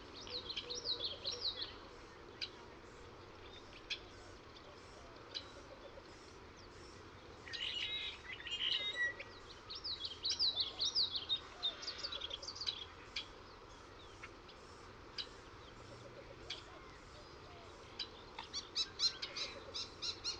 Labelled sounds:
Least Bittern (Ixobrychus exilis)
- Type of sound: song